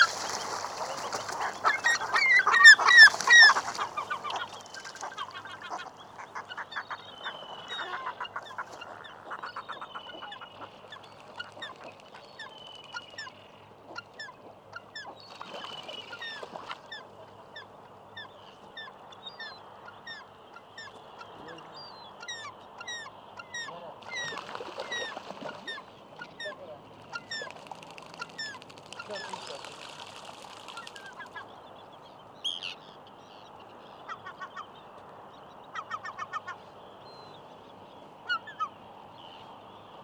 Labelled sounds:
Northern Fulmar (Fulmarus glacialis)